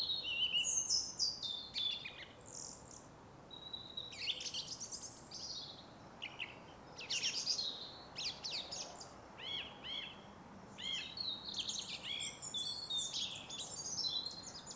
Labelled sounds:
Song Thrush (Turdus philomelos)